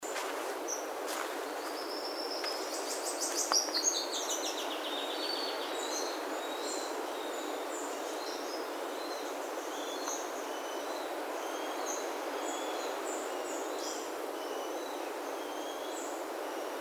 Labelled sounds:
Seychelles Fody (Foudia sechellarum)
- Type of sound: call
- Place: S shore Aride Is., Seychelles
- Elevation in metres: 5
- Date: 2008-12-07 14:30
- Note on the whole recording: Natural vocalizations from one of several birds